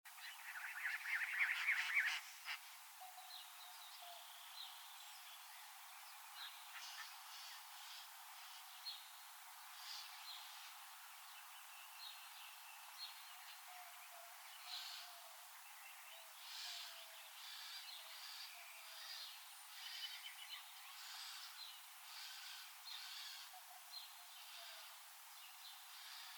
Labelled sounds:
Cactus Wren (Campylorhynchus brunneicapillus)
- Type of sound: call, song
- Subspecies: bryanti
- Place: San Telmo, Baja California, Mexico
- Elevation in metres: 100
- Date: 2006-05-08
- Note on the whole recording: individual No 2, 1st cut